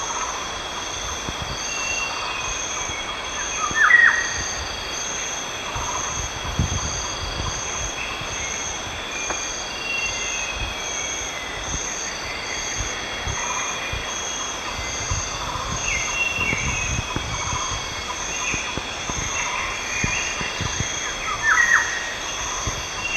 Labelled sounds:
Dark-throated Oriole (Oriolus xanthonotus)
- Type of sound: song